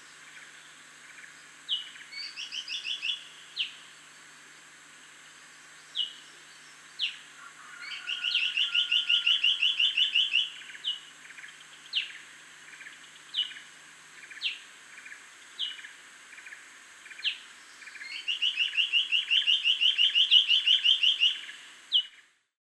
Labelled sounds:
Large Woodshrike (Tephrodornis virgatus)
- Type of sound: song